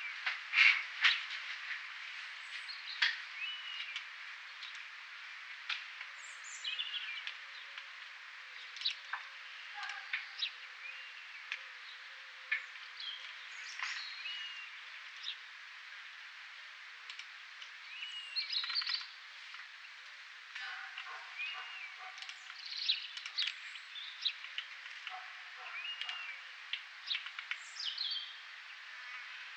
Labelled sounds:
European Honey Buzzard (Pernis apivorus)